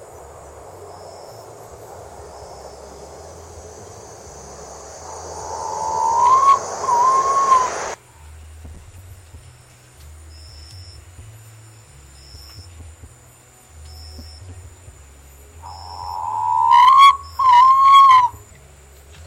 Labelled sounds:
North Moluccan Pitta (Erythropitta rufiventris)
- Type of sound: song
- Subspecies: rufiventris
- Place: Weda, Central Halmahera, North Maluku, Indonesia
- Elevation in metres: 80
- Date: 2014-09-23 15:00